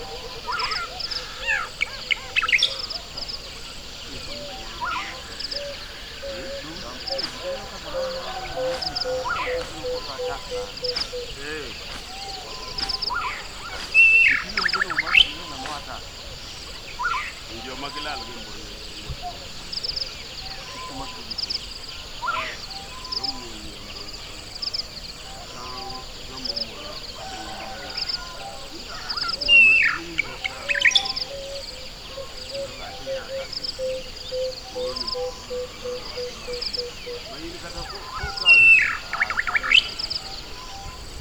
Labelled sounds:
Greater Blue-eared Starling (Lamprotornis chalybaeus)
- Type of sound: call, song
- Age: adult
- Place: Gwassi South (near Magunga), Gwassi, Homa Bay County, Kenya
- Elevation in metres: 1200
- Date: 2023-06-02 06:30